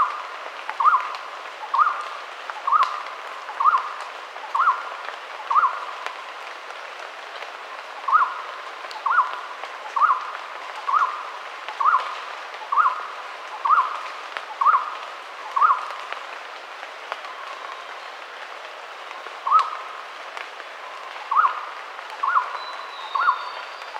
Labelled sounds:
Golden-throated Barbet (Psilopogon franklinii)
- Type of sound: song